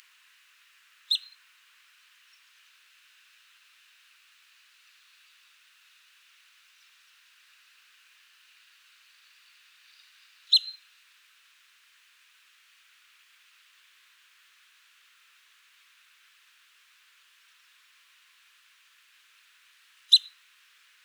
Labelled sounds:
D'Orbigny's Chat-Tyrant (Ochthoeca oenanthoides)
- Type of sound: call
- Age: adult
- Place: Choquetanga Valley, Pongo, near La Paz, La Paz, Bolivia
- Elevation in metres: 4200
- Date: 2023-12-19 11:23
- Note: natural calls. Because there are no such calls in Xeno, every one calls the song for some reason the "call". We saw the bird calling and we heard it also singing but could not record that